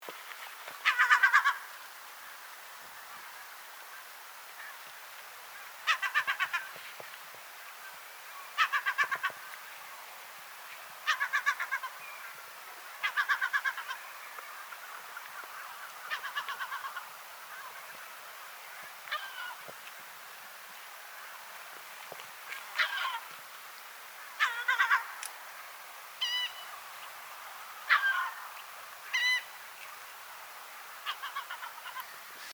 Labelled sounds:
Kelp Gull (Larus dominicanus)
- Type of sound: call
- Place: El Duraznillo, Sarmiento, Chubut, Argentina
- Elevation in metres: 280
- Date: 2018-02-12 14:00